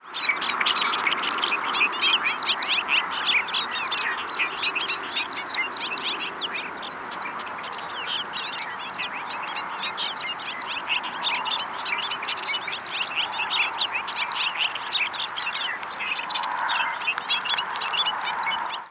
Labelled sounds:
Bobolink (Dolichonyx oryzivorus)
- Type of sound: song
- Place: Carpenter Ranch, Routt County, Colorado, United States
- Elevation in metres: 2000
- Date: 2017-06-01 17:03
- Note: Natural vocalization of three males singing in a wet native grass field